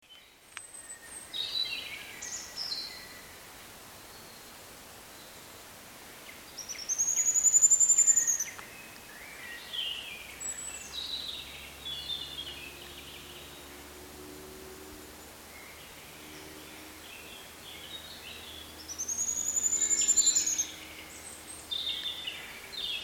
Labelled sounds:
Common Firecrest (Regulus ignicapilla)
- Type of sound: aberrant, imitation, song
- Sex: male
- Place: Planina Jezerca, Krvavec, Cerklje na Gorenjskem, Kranj, Slovenia
- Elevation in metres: 1500
- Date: 2021-05-09 09:00